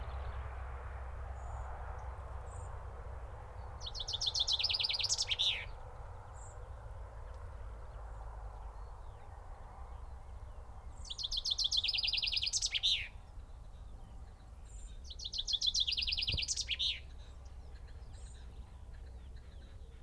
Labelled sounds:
Common Chaffinch (Fringilla coelebs)
- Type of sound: song
- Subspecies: coelebs
- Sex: male
- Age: adult
- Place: Ryedale District, (near Helperthorpe), North Yorkshire, England, United Kingdom
- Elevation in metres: 80
- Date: 2020-03-25 06:44
- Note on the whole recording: Chaffinch song ... DPA 4060s to Zoom H5 ... not filtered ... background noise ... lav mics clipped to twigs